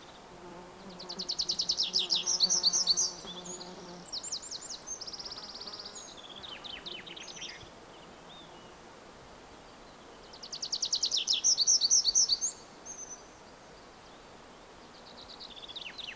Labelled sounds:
Tree Pipit (Anthus trivialis)
- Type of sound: song